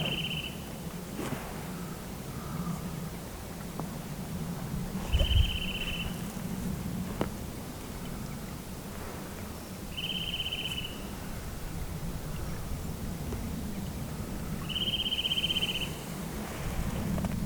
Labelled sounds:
Eurasian Nuthatch (Sitta europaea)
- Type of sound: song